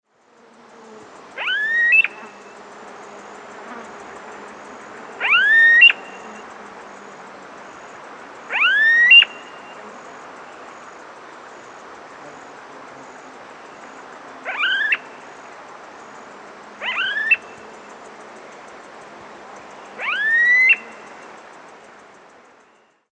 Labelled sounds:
Smooth-billed Ani (Crotophaga ani)
- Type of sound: song
- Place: Arroyo Yaboti, Misiones, Argentina
- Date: 1992-01-22